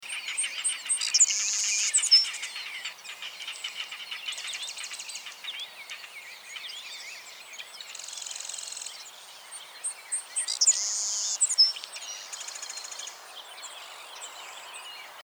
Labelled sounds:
Savannah Sparrow (Passerculus sandwichensis)
- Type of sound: song
- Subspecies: beldingi
- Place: Upper Newport Bay Nature Preserve, Orange County, California, United States
- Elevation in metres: 0
- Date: 2015-05-17 07:00
- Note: heavily edited